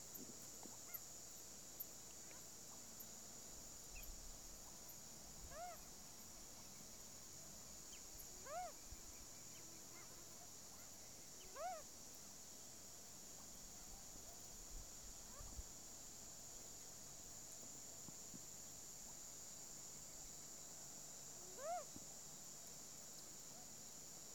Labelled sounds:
South American Painted-snipe (Nycticryphes semicollaris)